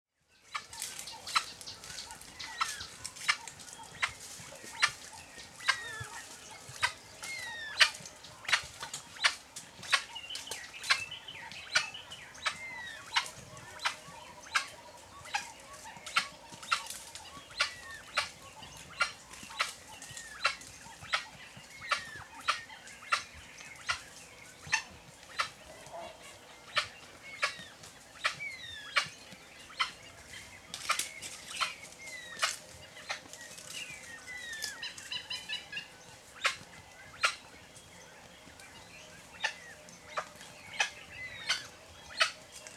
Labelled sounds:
Red-necked Spurfowl (Pternistis afer)
- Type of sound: call
- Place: Kafue National Park, Zambia
- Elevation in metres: 1100
- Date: 2023-08-22 06:30